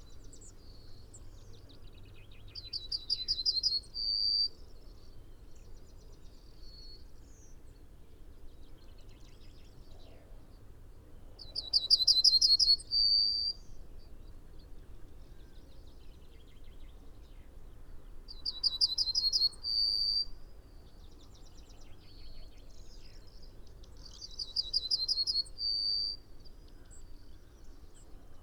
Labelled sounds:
Yellowhammer (Emberiza citrinella)
- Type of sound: song